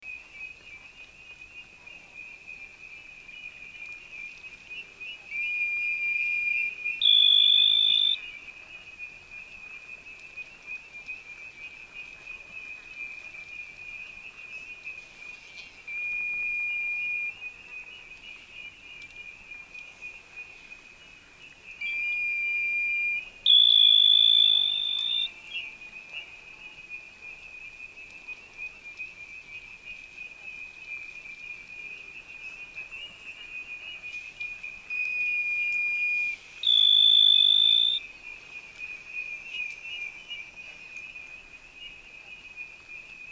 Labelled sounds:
Paramo Seedeater (Catamenia homochroa)
- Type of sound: song
- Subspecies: oreophila
- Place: San Lorenzo Ridge, Santa Marta Mountains, Colombia
- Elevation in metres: 2600
- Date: 2014-01-24 08:00
- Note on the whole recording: natural vocalization; songs from a male bird perched on a tall (3m) bush surrounded by Chusquea bamboo